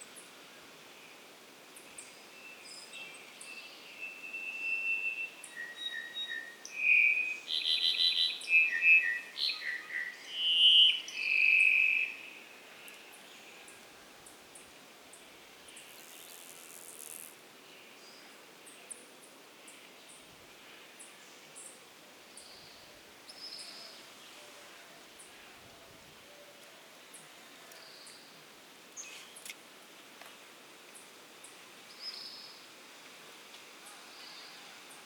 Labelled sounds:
Cuban Solitaire (Myadestes elisabeth)
- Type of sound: song